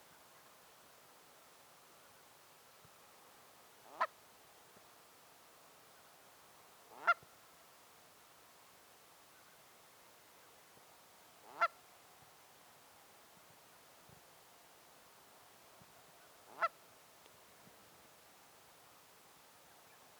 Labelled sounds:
Barnacle Goose (Branta leucopsis)